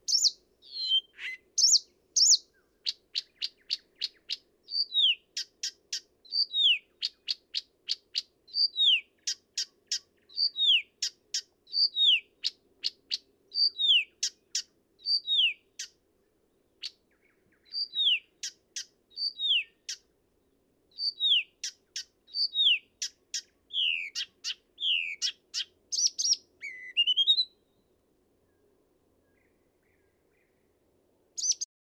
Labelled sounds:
Blyth's Reed Warbler (Acrocephalus dumetorum)
- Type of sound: song